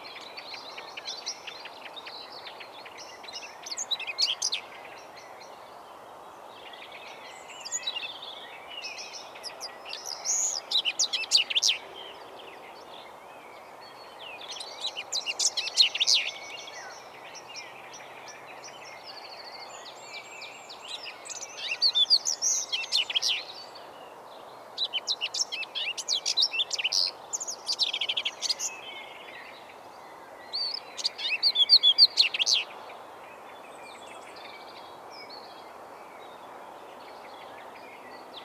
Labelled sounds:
Common Whitethroat (Curruca communis)